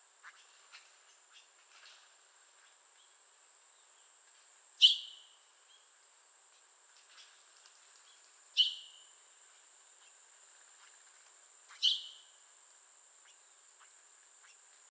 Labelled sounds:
Mexican Jay (Aphelocoma wollweberi)
- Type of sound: call